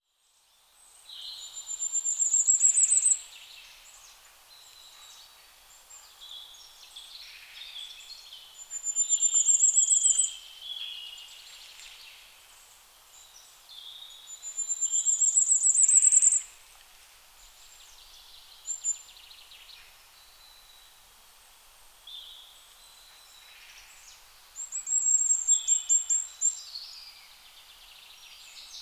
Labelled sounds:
Common Firecrest (Regulus ignicapilla)
- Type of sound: song
- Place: East Hertfordshire District, Hertfordshire, England, United Kingdom
- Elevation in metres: 90
- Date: 2024-03-21 09:44